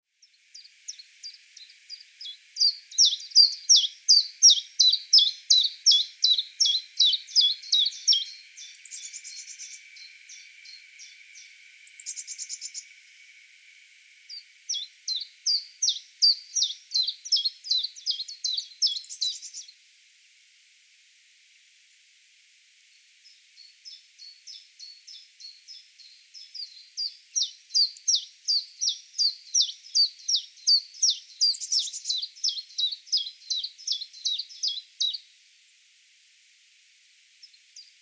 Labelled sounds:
Common Chiffchaff (Phylloscopus collybita)
- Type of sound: song
- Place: Duivenvoordseweg z, Voorschoten, ZH, Netherlands
- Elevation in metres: -0
- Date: 2014-03-13 12:20